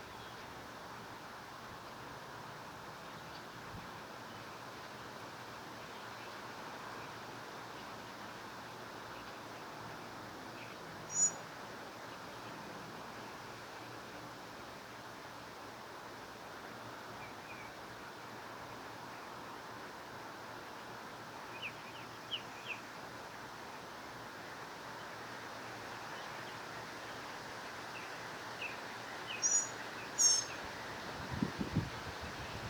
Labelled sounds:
Northern Mockingbird (Mimus polyglottos)